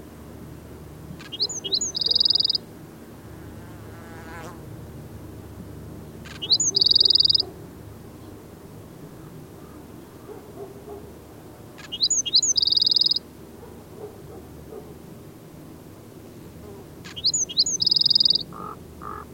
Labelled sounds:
Black-throated Sparrow (Amphispiza bilineata)
- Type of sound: song